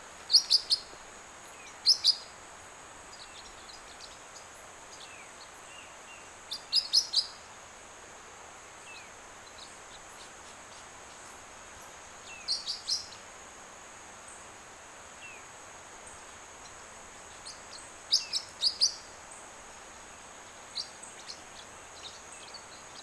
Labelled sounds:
Spectacled Parrotlet (Forpus conspicillatus)
- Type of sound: song